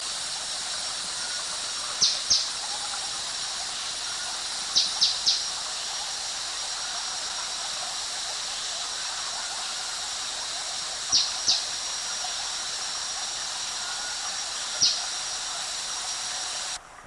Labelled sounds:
Purple-naped Sunbird (Kurochkinegramma hypogrammicum)
- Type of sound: call
- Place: Sabah, Malaysia
- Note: Previously published on AVoCet as AV5208. Certainty: 100%. ID determined by: not specifically indicated; recordist normally sees birds recorded and indicates if any question; very like XC cuts. GPS: very rough estimate from Google Earth